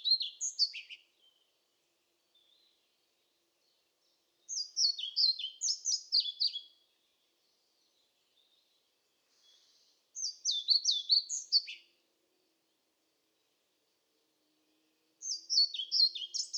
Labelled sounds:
European Pied Flycatcher (Ficedula hypoleuca)
- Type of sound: song